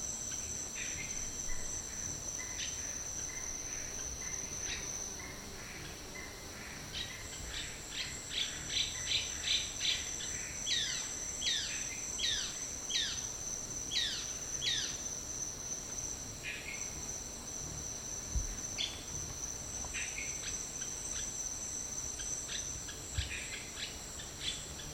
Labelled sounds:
Ochre-bellied Flycatcher (Mionectes oleagineus)